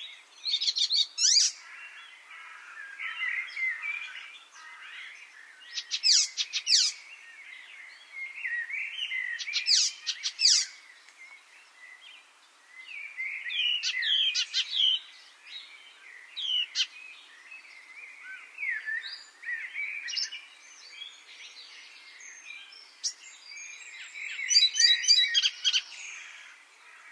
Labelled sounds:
Icterine Warbler (Hippolais icterina)
- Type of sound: song